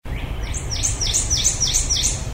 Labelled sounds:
Prothonotary Warbler (Protonotaria citrea)
- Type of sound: song
- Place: Alabaster, Shelby County, Alabama, United States
- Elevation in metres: 160
- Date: 2018-04-28 11:22
- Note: Normalized. Observed from board walk in Ebenezer Swamp Ecological Preserve. Bird was perching on base of the tree near the water